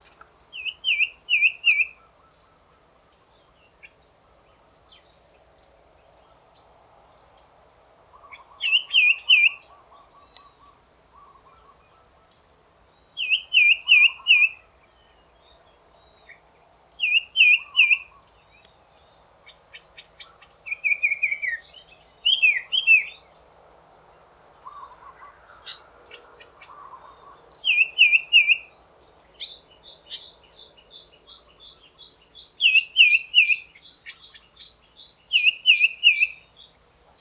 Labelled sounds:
Common Iora (Aegithina tiphia)
- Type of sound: call, song
- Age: adult
- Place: Lam Toiting (near Bangkok), Nong Chok, Bangkok, Thailand
- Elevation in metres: 0
- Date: 2023-11-10 11:23